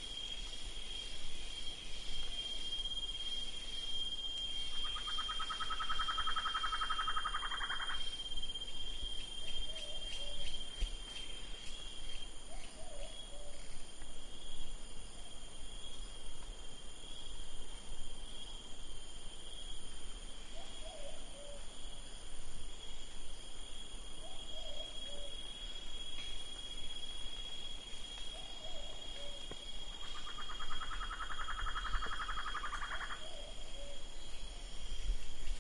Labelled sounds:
Amazonian Antshrike (Thamnophilus amazonicus)
- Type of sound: song